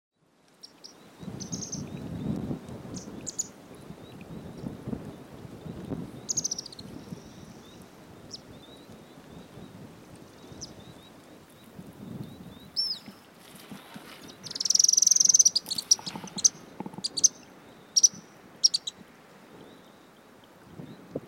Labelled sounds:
Chestnut-winged Cinclodes (Cinclodes albidiventris)
- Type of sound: call, song
- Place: Páramos de Yacuambi, Yacuambi, Zamora Chinchipe, Ecuador
- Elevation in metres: 3300
- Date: 2014-09-24 12:00
- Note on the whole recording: The same bird of record XC196860